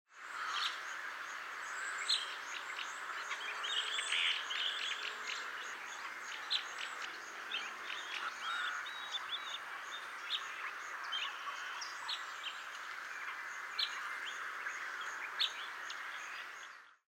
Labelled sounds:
Swallow-tailed Bee-eater (Merops hirundineus)
- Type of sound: call, song
- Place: Abuko Nature Reserve, Gambia
- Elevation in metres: 10
- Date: 2018-06-19 10:00